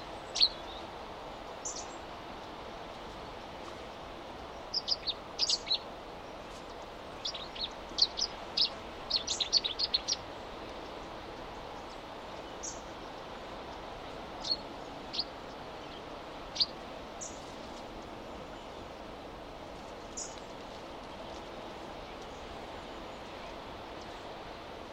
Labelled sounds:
Cetti's Warbler (Cettia cetti)